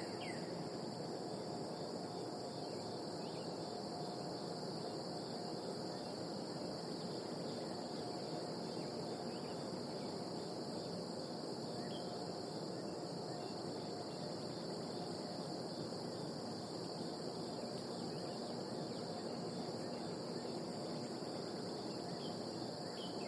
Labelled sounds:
Northern Cardinal (Cardinalis cardinalis)